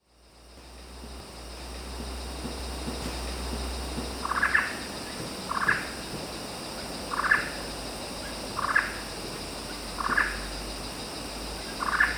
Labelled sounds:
Collared Babbler (Gampsorhynchus torquatus)
- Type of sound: call
- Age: adult
- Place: Maxwell Trail, Fraser's Hill, Malaysia
- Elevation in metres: 1200
- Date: 2022-06-15 14:30